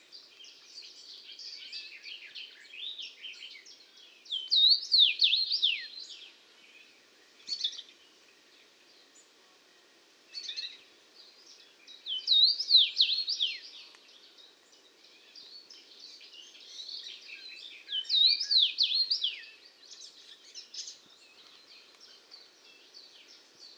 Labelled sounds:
Common Rosefinch (Carpodacus erythrinus)
- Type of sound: song
- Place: Tähtvere Parish, Tartu maakond, Estonia
- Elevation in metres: 30
- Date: 2020-07-05 21:00